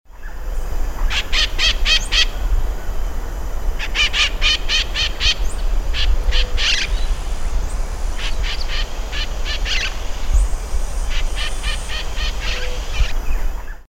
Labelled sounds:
White-eyed Parakeet (Psittacara leucophthalmus)
- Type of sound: call
- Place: Limonchayoc, Cusco, Peru
- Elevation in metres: 600
- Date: 2009-10-04 07:50
- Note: 2 birds in flight